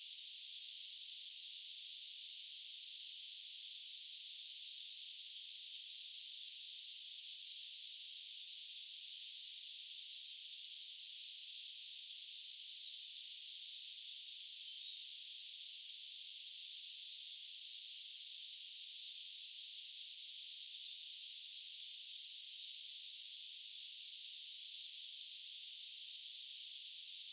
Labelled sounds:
Eurasian Siskin (Spinus spinus)
- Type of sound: call